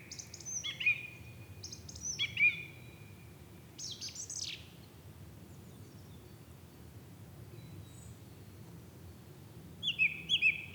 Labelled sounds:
Song Thrush (Turdus philomelos)
- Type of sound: song